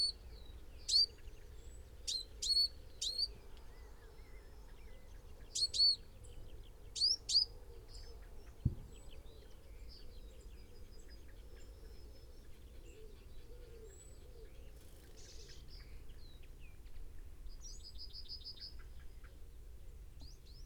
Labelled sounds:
Coal Tit (Periparus ater)
- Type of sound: call
- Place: Ryedale District (near West Lutton), North Yorkshire, England, United Kingdom
- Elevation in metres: 100
- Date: 2017-07-14 06:38
- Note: Coal tit calls ... not filtered ... parabolic ... background noise